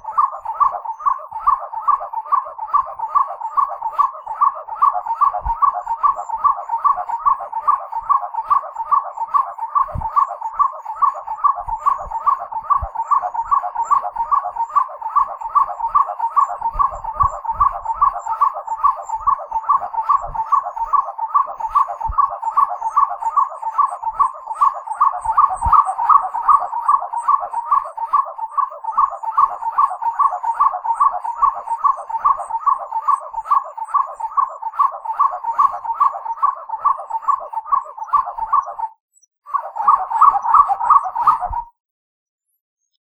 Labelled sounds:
Spot-winged Wood Quail (Odontophorus capueira)
- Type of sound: song